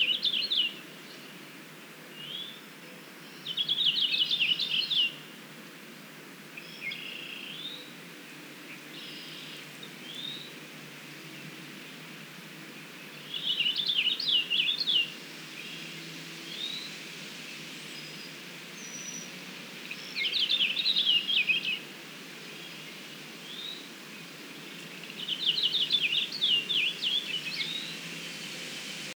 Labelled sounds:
Purple Finch (Haemorhous purpureus)